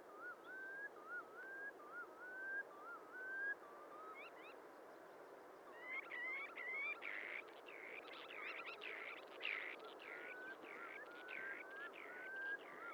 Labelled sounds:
Surfbird (Calidris virgata)
- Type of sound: call